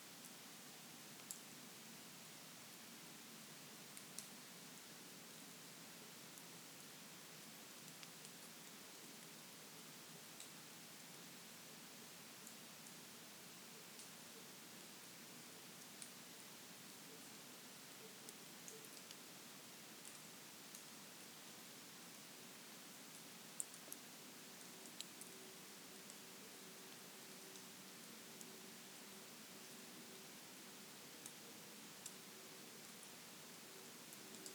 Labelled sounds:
Tawny Owl (Strix aluco)
- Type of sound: song